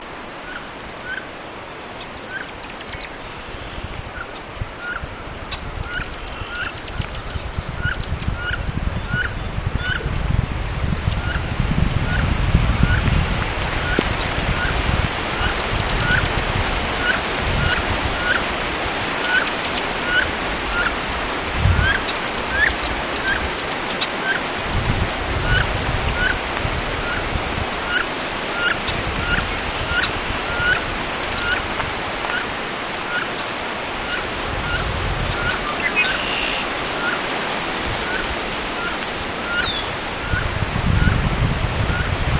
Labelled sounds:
Wood Duck (Aix sponsa)
- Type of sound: alarm call
- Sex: female
- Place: Torsey Pond Nature Preserve, Readfield, Kennebec County, Maine, United States
- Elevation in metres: 100
- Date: 2016-06-16 10:21
- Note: Calls from an adult female at the edge of a pond. The bird was calling to her ducklings, which promptly swam over to them, and then the whole group (one adult female, 8 ducklings) disappeared into the reeds. I think the adult was alarmed by my presence. Equipment: Sony PCM-M10 and a Sennheiser ME67. Edits to the file: trimmed